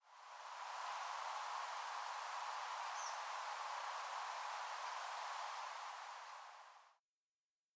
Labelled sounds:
Tree Pipit (Anthus trivialis)
- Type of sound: nocturnal flight call
- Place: Stockholm, Stockholm Municipality, Stockholms län, Sweden
- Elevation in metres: 40
- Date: 2020-08-25 04:30